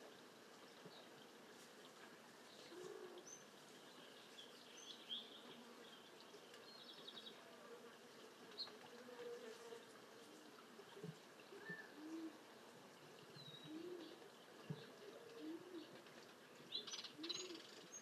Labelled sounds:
Band-tailed Pigeon (Patagioenas fasciata)